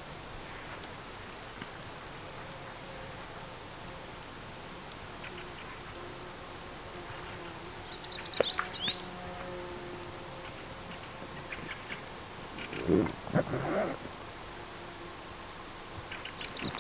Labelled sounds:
Olive-backed Pipit (Anthus hodgsoni)
- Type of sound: song